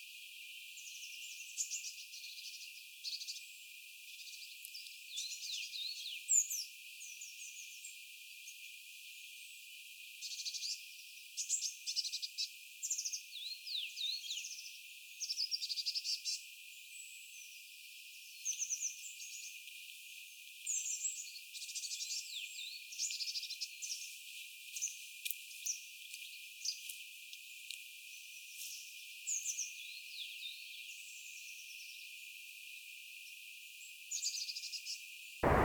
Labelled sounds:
Eurasian Blue Tit (Cyanistes caeruleus)
- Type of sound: call